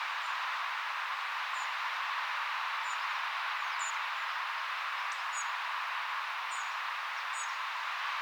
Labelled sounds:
Hawfinch (Coccothraustes coccothraustes)
- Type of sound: call
- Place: Baikal Ringing Station, Tankhoy, Irkutsk, Russian Federation
- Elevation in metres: 440
- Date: 2018-05-18 06:07